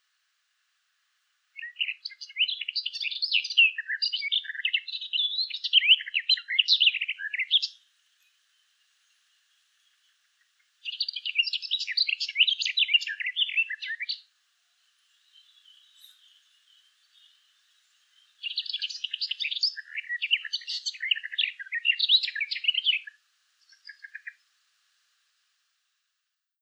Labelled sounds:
Garden Warbler (Sylvia borin)
- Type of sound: song